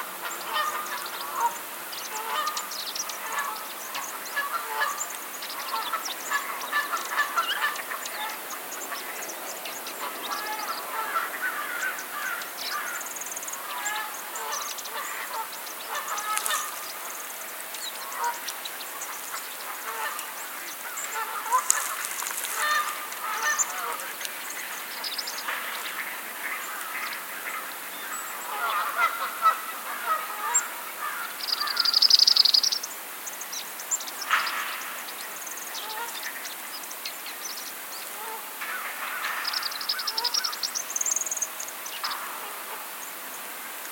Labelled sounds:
Dark-eyed Junco (Junco hyemalis)
- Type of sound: subsong